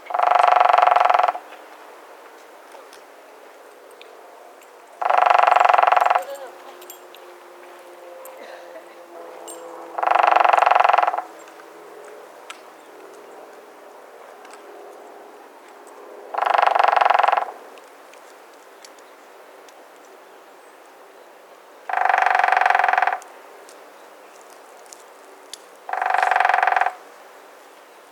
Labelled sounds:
Hairy Woodpecker (Leuconotopicus villosus)
- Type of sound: drumming
- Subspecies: septentrionalis
- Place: Boulder, Boulder County, Colorado, United States
- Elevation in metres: 1600
- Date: 2015-03-28 10:39